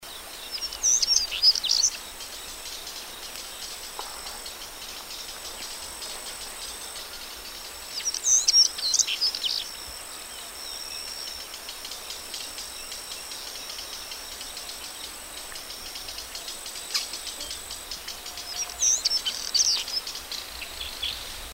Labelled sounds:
Madagascar Stonechat (Saxicola sibilla)
- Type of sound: song
- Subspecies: sibilla
- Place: Andasibe, Perinet, Toamasina, Madagascar
- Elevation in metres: 950
- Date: 2013-11-06 04:45